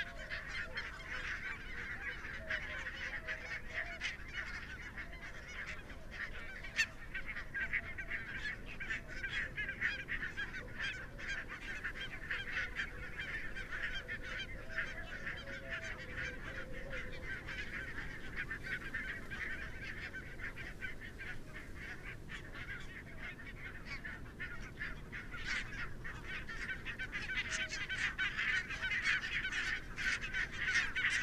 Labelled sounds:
Barnacle Goose (Branta leucopsis)